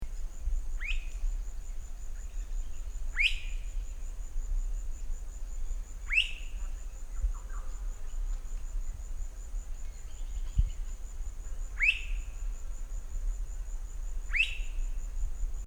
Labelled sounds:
Blue-faced Honeyeater (Entomyzon cyanotis)
- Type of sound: concact call
- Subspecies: griseigularis
- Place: Lakefield National Park, QLD, Australia
- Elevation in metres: 30